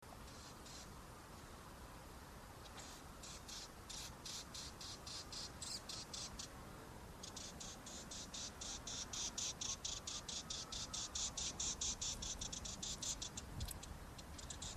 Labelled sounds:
Sardinian Warbler (Curruca melanocephala)
- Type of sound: call
- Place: Sete Fontes, São Victor (near Braga) Braga, Portugal
- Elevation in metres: 220
- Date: 2019-05-16 14:46